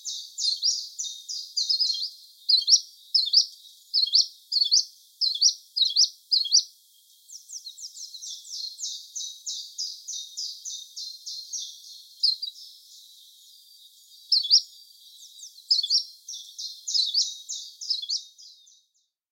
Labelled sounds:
Hume's Leaf Warbler (Phylloscopus humei)
- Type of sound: call